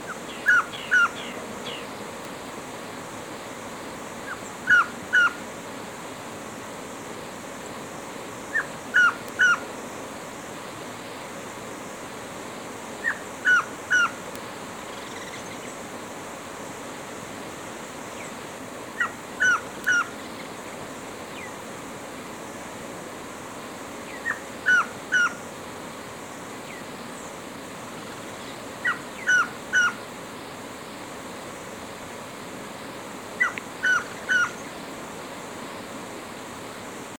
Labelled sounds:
Tawny Antpitta (Grallaria quitensis)
- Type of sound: song